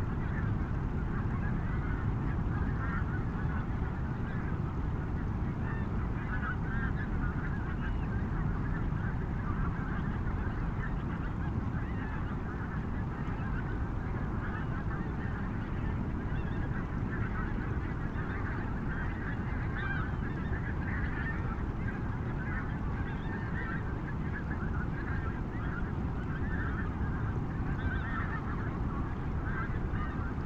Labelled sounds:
Pink-footed Goose (Anser brachyrhynchus)